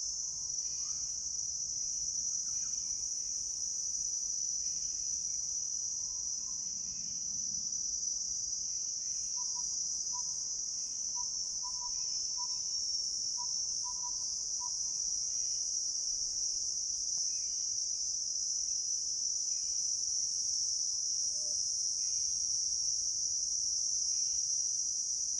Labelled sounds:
Collared Owlet (Taenioptynx brodiei)